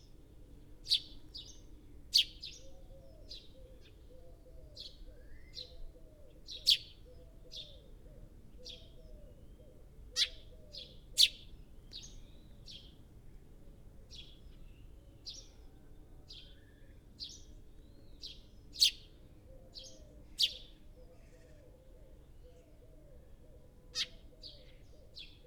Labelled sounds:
Eurasian Tree Sparrow (Passer montanus)
- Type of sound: call